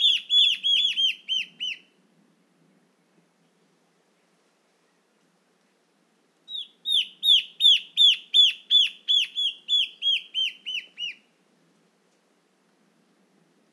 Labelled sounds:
Slender Antbird (Rhopornis ardesiacus)
- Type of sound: song